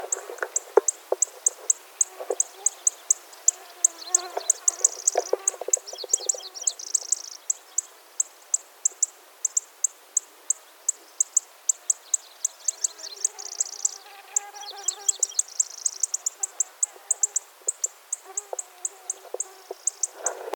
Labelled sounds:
Chestnut-eared Bunting (Emberiza fucata)
- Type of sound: alarm call
- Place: Melkhiit Nuur, Khalkhgol, Dornod, Mongolia
- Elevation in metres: 850
- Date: 2019-07-19 11:00